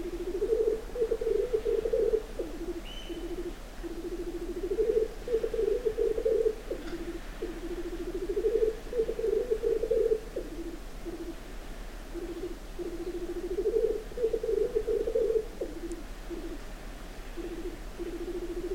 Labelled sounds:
Black Grouse (Lyrurus tetrix)